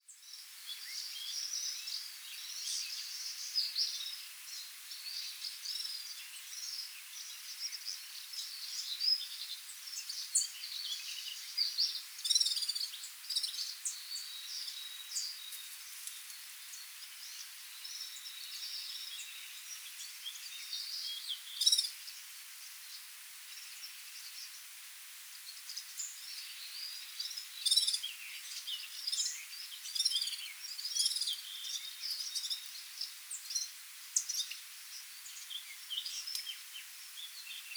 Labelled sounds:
Red-fronted Serin (Serinus pusillus)
- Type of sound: call
- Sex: female, male
- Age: adult, juvenile
- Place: Vardzia, Samtskhe-Javakheti, Georgia
- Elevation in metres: 1300
- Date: 2021-09-22 08:30